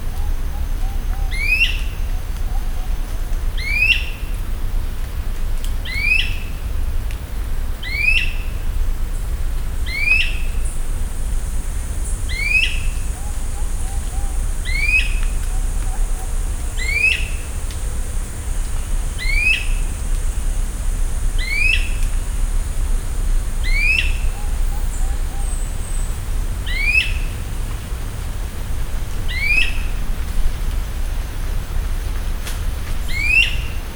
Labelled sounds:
Great Crested Flycatcher (Myiarchus crinitus)
- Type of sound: song